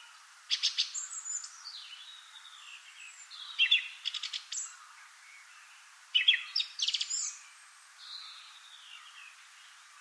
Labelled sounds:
Song Thrush (Turdus philomelos)
- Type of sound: song